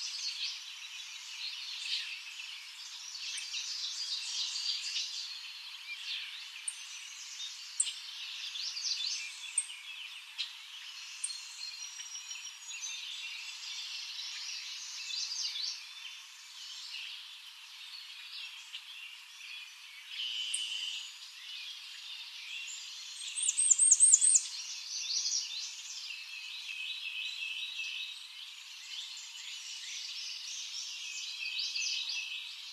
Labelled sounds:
Cape May Warbler (Setophaga tigrina)
- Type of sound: song